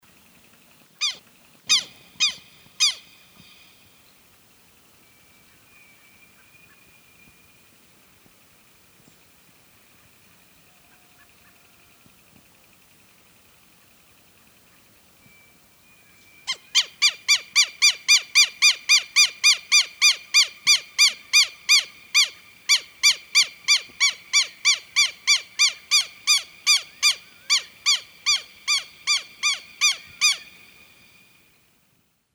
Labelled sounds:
Southern Lapwing (Vanellus chilensis)
- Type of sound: call
- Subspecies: lampronotus
- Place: Intervales State Park. Residential area, Brazil
- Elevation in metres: 830
- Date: 1997-08-21 18:05
- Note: Field with short grass beside a lake